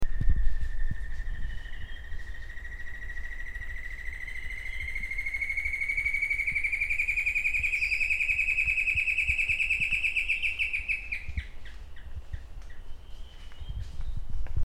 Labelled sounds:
Tyrannine Woodcreeper (Dendrocincla tyrannina)
- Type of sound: song
- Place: R. N. Rio Blanco, Caldas, Colombia
- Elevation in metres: 2800
- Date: 2008-02-11 16:10
- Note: Miss first few notes, unfortunately